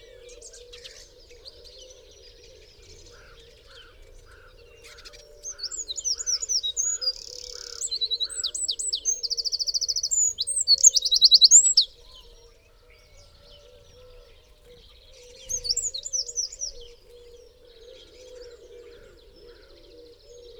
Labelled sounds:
Eurasian Wren (Troglodytes troglodytes)
- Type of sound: song